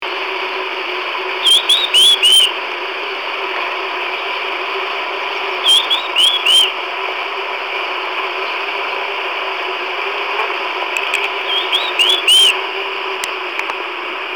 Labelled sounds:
Red-tailed Minla (Minla ignotincta)
- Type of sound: song
- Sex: male
- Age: adult
- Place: Kanpetlet (near Nghka), Mindat, Chin State, Myanmar
- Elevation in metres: 2900
- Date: 2017-01-30 16:30